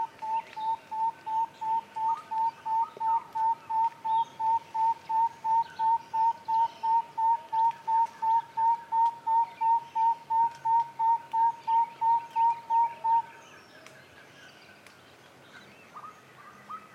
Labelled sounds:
Spotted Bamboowren (Psilorhamphus guttatus)
- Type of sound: song